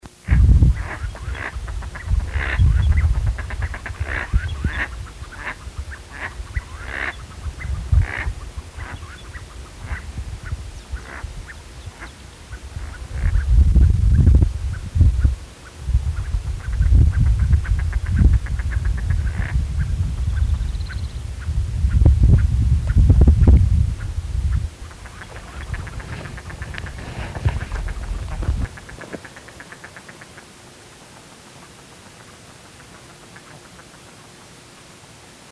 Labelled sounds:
Crested Duck (Lophonetta specularioides)
- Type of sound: call
- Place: Jujuy: Lagunilla de Pozuelos, Argentina
- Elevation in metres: 3765
- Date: 2009-03-20
- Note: Tape ref. 507-511